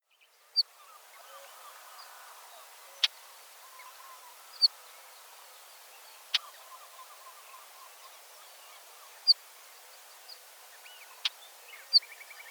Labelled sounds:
Northern Wheatear (Oenanthe oenanthe)
- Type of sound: alarm call
- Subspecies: oenanthe
- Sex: female, male
- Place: De Cocksdorp, Texel, Noord-Holland, Netherlands
- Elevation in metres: 10
- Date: 2020-06-02 06:30
- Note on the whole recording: alarm calls of territorial pair (same as on XC564796)